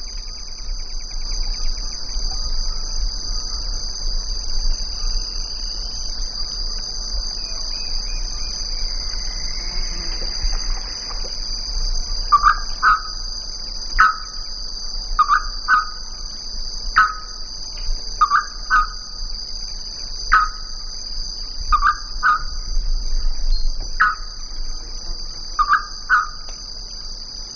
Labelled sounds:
Band-tailed Nighthawk (Nyctiprogne leucopyga)
- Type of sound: song